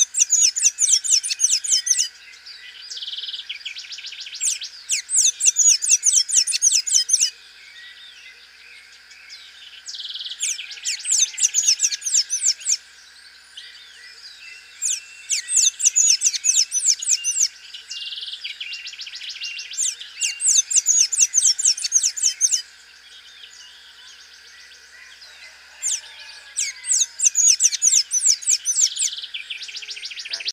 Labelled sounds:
Blue-grey Tanager (Thraupis episcopus)
- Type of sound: dawn song